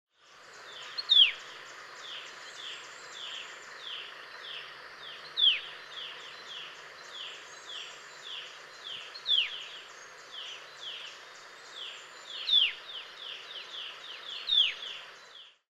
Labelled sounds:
Temminck's Babbler (Pellorneum pyrrogenys)
- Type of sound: song
- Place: Area around Rafflesia Centre, Crocker Range, Sabah, Borneo, Malaysia
- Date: 2017-02-02 06:30